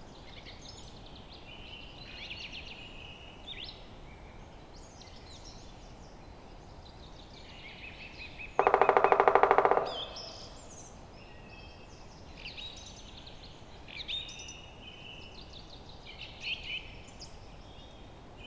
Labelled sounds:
Eurasian Three-toed Woodpecker (Picoides tridactylus)
- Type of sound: drumming